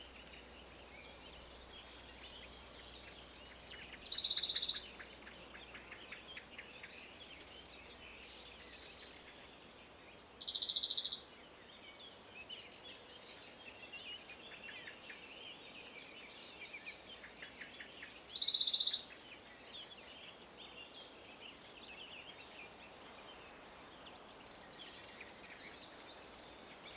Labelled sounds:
Western Bonelli's Warbler (Phylloscopus bonelli)
- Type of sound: song